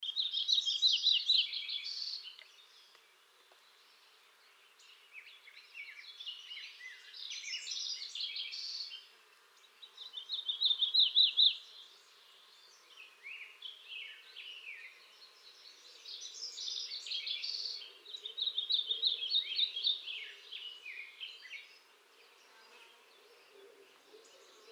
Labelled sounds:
Painted Whitestart (Myioborus pictus)
- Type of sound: song
- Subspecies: pictus
- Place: Twilight Campground, Pinaleno Mountains, Graham County, Arizona, United States
- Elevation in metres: 2300
- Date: 2016-05-20 06:06
- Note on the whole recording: singing while foraging, later in the recording singing from an exposed perch on top of a tree